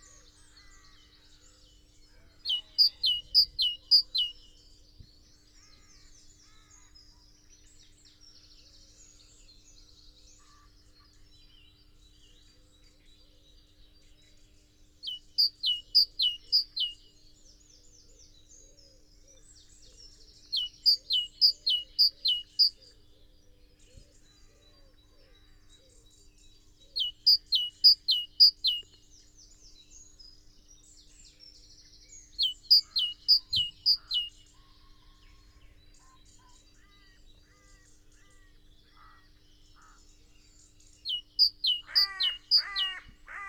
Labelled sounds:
Great Tit (Parus major)